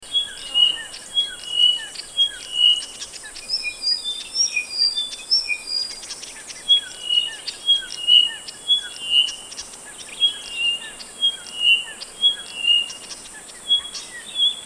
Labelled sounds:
Black-lored Cisticola (Cisticola nigriloris)
- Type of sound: birds
- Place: Malawi, Nyika NP, grassland nr border, Chama 2100 song
- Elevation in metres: 3
- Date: 2015-11-30 11:17